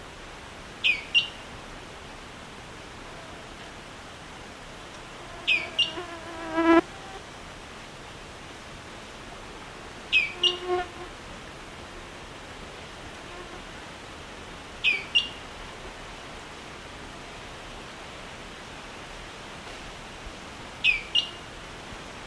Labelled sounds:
Dwarf Tyrant-Manakin (Tyranneutes stolzmanni)
- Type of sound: song
- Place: Palmeirante - Tocantins State, Brazil
- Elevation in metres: 200
- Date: 2012-10-05 09:00